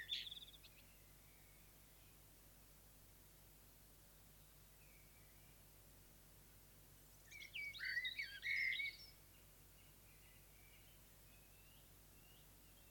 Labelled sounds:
Common Blackbird (Turdus merula)
- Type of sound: dawn song